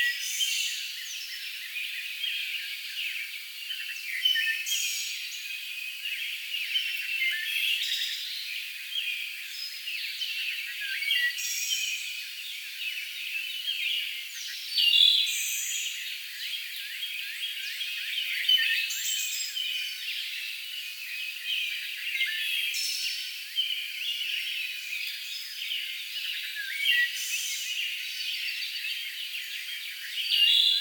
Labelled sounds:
Wood Thrush (Hylocichla mustelina)
- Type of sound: song